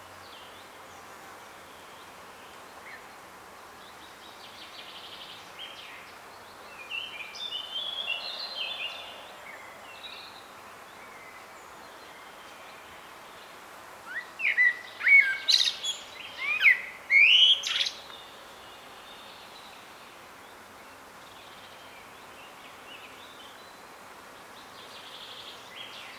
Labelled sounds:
Common Blackbird (Turdus merula)
- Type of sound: song